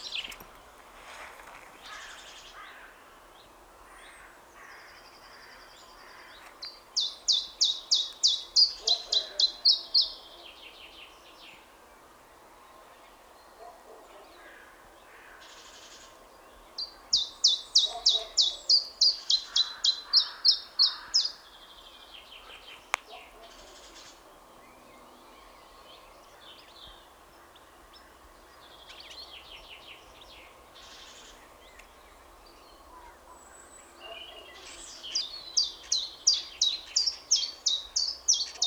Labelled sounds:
Common Chiffchaff (Phylloscopus collybita)
- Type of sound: song